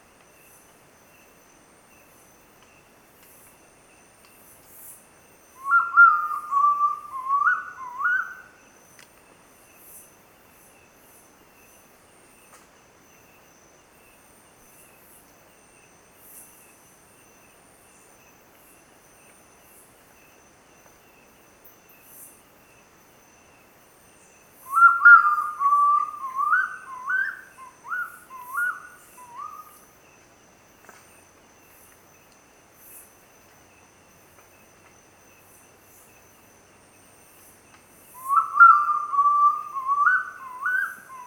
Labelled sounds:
Oriental Bay Owl (Phodilus badius)
- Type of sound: song